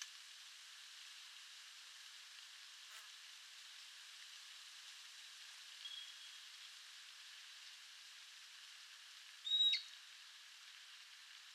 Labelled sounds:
Northern Beardless Tyrannulet (Camptostoma imberbe)
- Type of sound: call